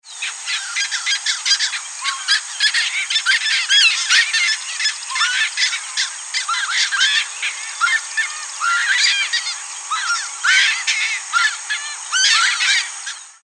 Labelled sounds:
Giant Wood Rail (Aramides ypecaha)
- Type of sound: song
- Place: Carlos Pellegrini-Laguna Ibera, Corrientes, Argentina